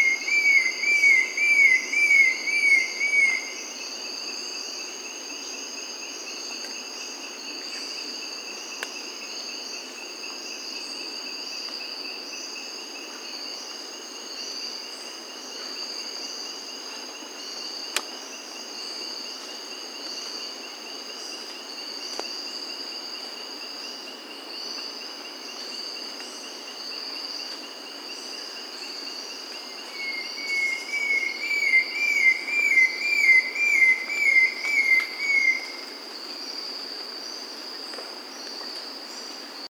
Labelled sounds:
Black-throated Antshrike (Frederickena viridis)
- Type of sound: song